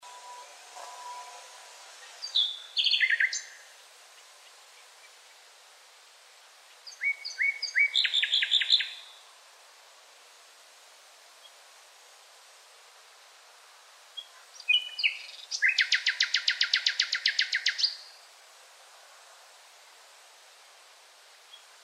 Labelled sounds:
Common Nightingale (Luscinia megarhynchos)
- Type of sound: song
- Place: Alasjön, Vassunda, Uppland, Sweden
- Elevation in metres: 10
- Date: 1983-06-07 23:00
- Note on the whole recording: Filtered for traffic noise. Lake slope with deciduous trees. The bird was not seen singing from inside a bush. Calm weather, no rain